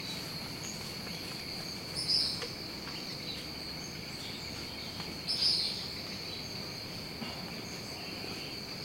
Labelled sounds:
Grey Kingbird (Tyrannus dominicensis)
- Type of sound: call
- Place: Los Limones, Dominican Republic
- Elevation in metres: 280
- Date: 2014-09-30 09:00